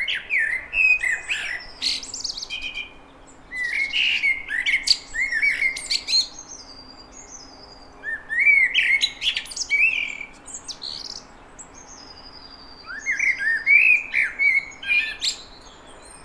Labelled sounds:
Common Blackbird (Turdus merula)
- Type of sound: song